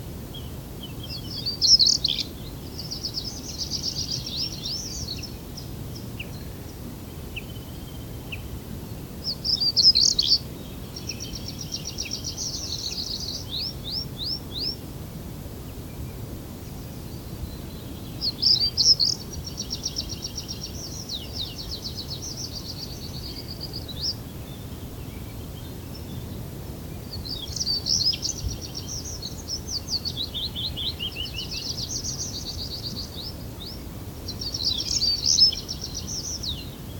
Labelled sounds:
European Stonechat (Saxicola rubicola)
- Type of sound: song
- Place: Tessenderlo, Limburg, Vlaanderen, Belgium
- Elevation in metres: 30
- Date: 2017-04-22 10:00